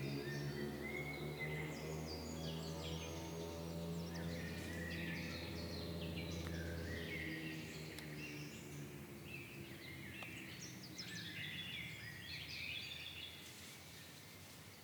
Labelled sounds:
European Robin (Erithacus rubecula)
- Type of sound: song